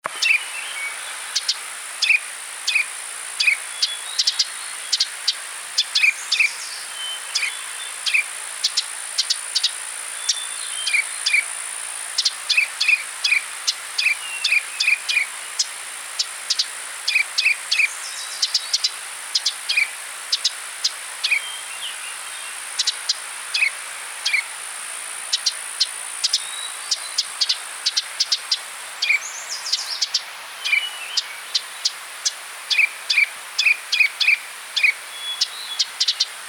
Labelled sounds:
Ruby-crowned Kinglet (Corthylio calendula)
- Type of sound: alarm call, call
- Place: Lye Creek Campground, Humboldt County, Nevada, United States
- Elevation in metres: 2200
- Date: 2017-07-08 08:30